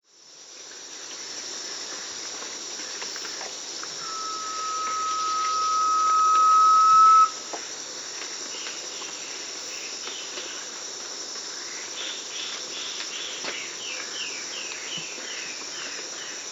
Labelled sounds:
Black-crowned Pitta (Erythropitta ussheri)
- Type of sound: song
- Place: Danum Valley Field Centre, Danum Valley, Sabah, Borneo, Malaysia
- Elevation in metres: 160
- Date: 2013-12-28 17:06